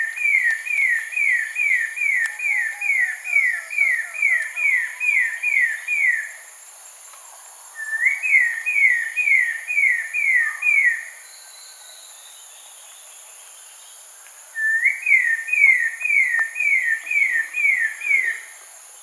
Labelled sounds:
Large Wren-Babbler (Turdinus macrodactylus)
- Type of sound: song
- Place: Taman Negara, Pahang, Malaysia
- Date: 2019-04-24 09:40
- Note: First bout of the call is incomplete as I began recording half way through. Different individual from the other recording by me taken 35 minutes earlier